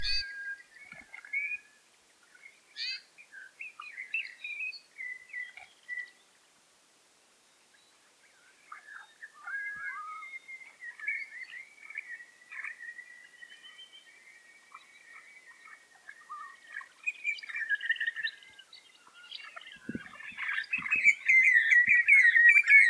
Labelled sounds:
Spiny-cheeked Honeyeater (Acanthagenys rufogularis)
- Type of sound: call, song
- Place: Gluepot, South Australia, Australia
- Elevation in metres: 50
- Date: 2017-05-21 09:00
- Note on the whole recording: Many individuals in the area feeding, calling and interacting with each other. Sunny weather